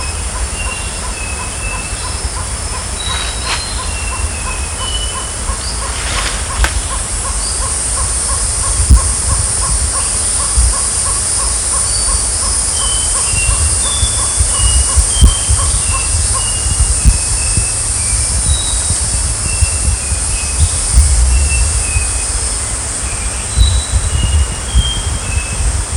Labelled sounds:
Northern Nightingale-Wren (Microcerculus philomela)
- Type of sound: song